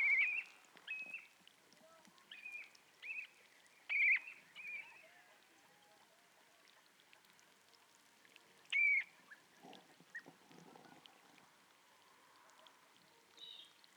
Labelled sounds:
Common Ringed Plover (Charadrius hiaticula)